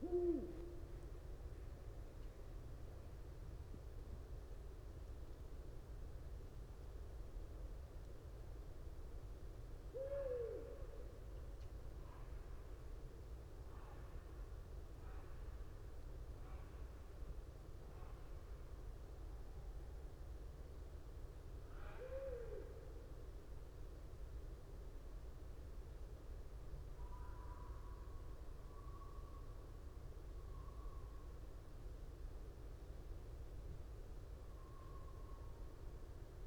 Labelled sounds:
Eurasian Eagle-Owl (Bubo bubo)
- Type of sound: song